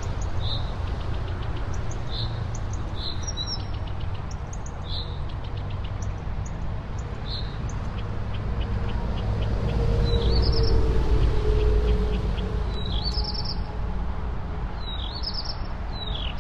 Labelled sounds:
Blyth's Reed Warbler (Acrocephalus dumetorum)
- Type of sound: song